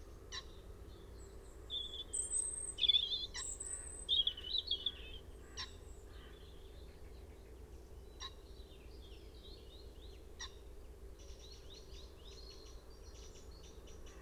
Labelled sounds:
European Robin (Erithacus rubecula)
- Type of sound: song